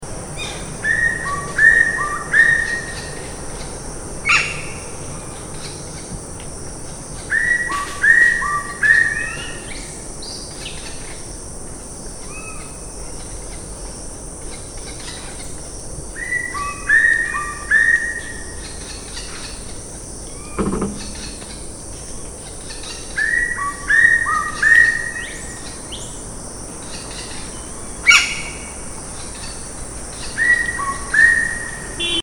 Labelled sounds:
Greater Racket-tailed Drongo (Dicrurus paradiseus)
- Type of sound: call, imitation
- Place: Near Kaladhungi, Nainital, Uttarakhand, India
- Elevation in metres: 500
- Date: 2020-07-12 16:00